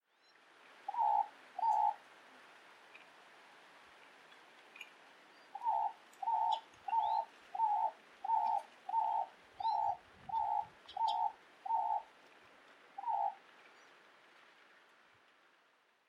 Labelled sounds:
Vinaceous Dove (Streptopelia vinacea)
- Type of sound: song
- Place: Guereo, Thiès, Senegal
- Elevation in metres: 5
- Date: 2016-05-14 18:00